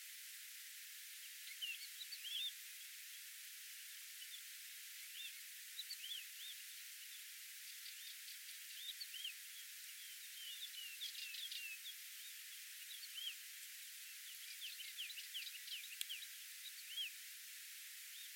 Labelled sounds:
Woodlark (Lullula arborea)